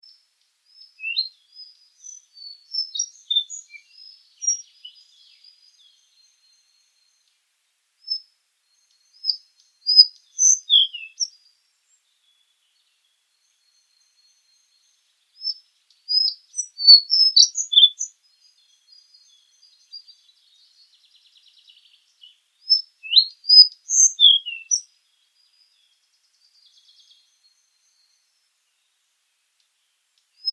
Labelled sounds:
Collared Flycatcher (Ficedula albicollis)
- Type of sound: song
- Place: Lisle-en-Barrois, Meuse, Grand Est, France
- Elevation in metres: 180
- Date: 2018-05-11 10:00